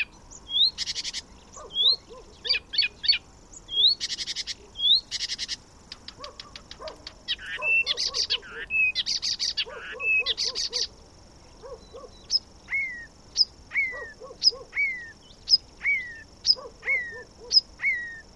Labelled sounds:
Blyth's Reed Warbler (Acrocephalus dumetorum)
- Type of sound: song